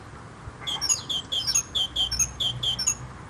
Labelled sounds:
Great Tit (Parus major)
- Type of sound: call
- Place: Valjevo, Serbia
- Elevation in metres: 200
- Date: 2019-02-19
- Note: Habitat: suburban. Recording normalized